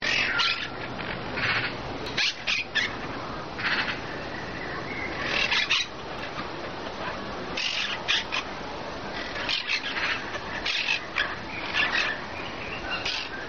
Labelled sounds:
Monk Parakeet (Myiopsitta monachus)
- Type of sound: call
- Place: Prague, Hlavní město Praha, Hlavní město Praha, Czech Republic
- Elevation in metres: 220
- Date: 2014-02-16 14:00
- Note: This ID of this recording has not yet been independently confirmed Breeding colony in Prague ZOO